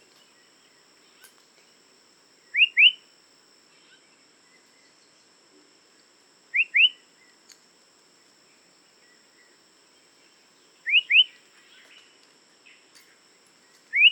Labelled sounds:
Yellow-browed Bulbul (Acritillas indica)
- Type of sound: call